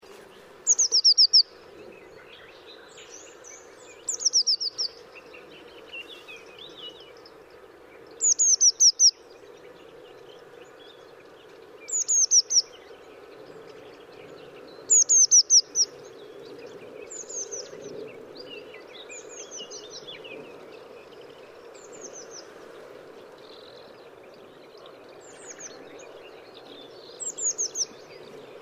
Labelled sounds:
Eurasian Blue Tit (Cyanistes caeruleus)
- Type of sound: song
- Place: Vilamajor, L'Anoia, Catalunya, Spain
- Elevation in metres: 700
- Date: 2016-04-21 16:56